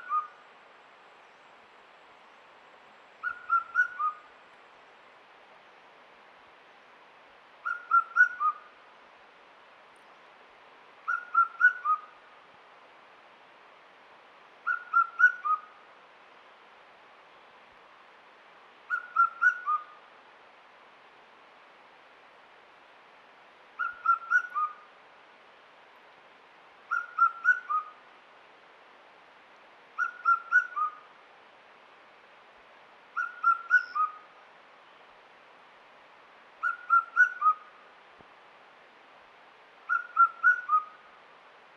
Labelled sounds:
Indian Cuckoo (Cuculus micropterus)
- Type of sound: song